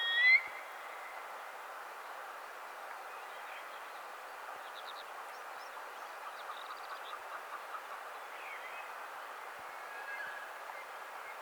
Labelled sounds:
Altai Snowcock (Tetraogallus altaicus)